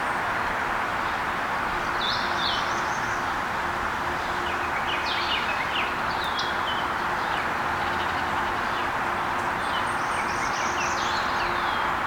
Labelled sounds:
Northern Parula (Setophaga americana)
- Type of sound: song